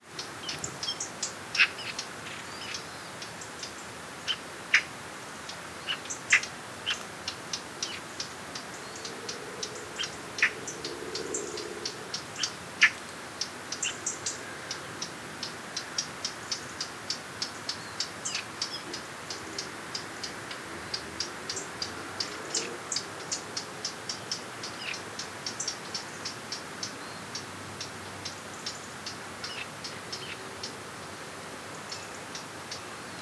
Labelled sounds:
Eurasian Blackcap (Sylvia atricapilla)
- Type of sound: call
- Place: Cabanas de Tavira (near Tavira), Tavira, Faro, Portugal
- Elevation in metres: 0
- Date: 2020-01-15 17:10